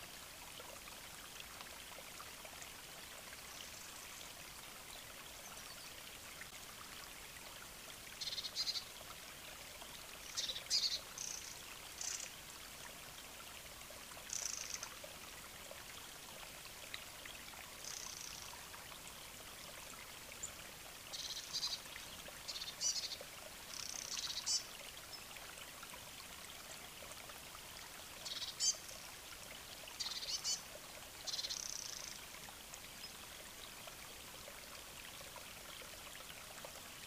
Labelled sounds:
Mistle Thrush (Turdus viscivorus)
- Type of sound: call